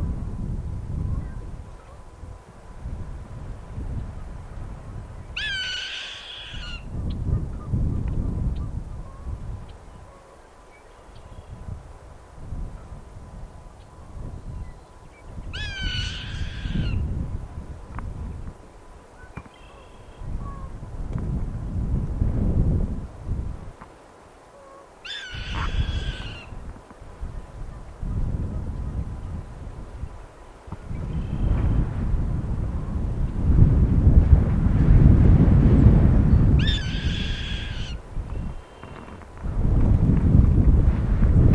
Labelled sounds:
Swainson's Hawk (Buteo swainsoni)
- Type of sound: call